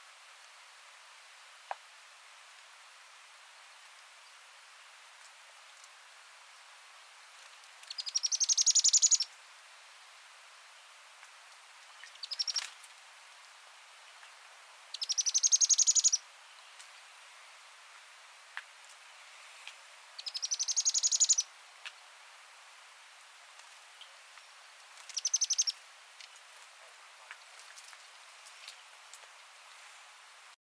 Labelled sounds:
Black-throated Thistletail (Asthenes harterti)
- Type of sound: song